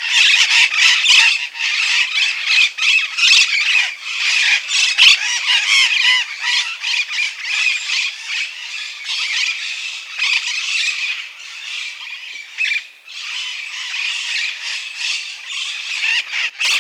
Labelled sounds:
Slender-billed Parakeet (Enicognathus leptorhynchus)